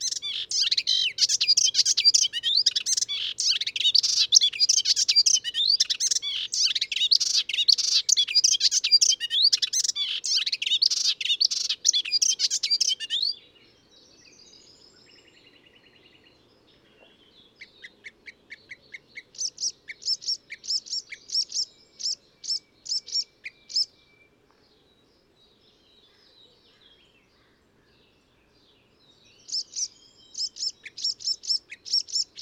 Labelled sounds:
Melodious Warbler (Hippolais polyglotta)
- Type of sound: song